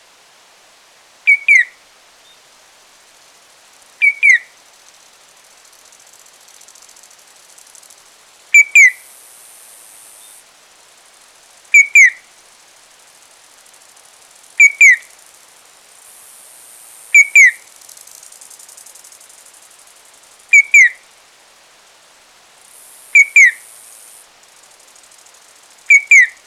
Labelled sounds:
Bolivian Antpitta (Grallaria cochabambae)
- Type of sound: song